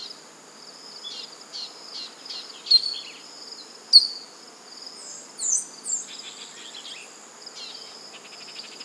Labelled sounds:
Abert's Towhee (Melozone aberti)
- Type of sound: call
- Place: Pintail Slough, Havasu NWR, Mohave County, Arizona, United States
- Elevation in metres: 140
- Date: 2014-07-29 08:05
- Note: High pass filter ran and amplified. Along a marshy canal with cottonwoods and mesquite planted on the edges otherwise surrounded by ag fields. Taken from XC288432 which is a recording of the Bell's Vireo in this recording. Same individual as XC288439 which was taken after this recording